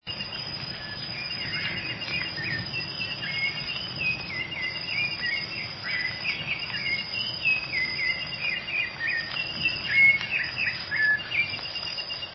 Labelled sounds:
Pale-breasted Thrush (Turdus leucomelas)
- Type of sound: song
- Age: adult
- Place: Sendero Timbó, Iguazu National Park, Misiones, -25.44, -54.26, Argentina
- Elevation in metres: 220
- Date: 1999-11-02 08:00
- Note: Song of a perched trush in rainy weather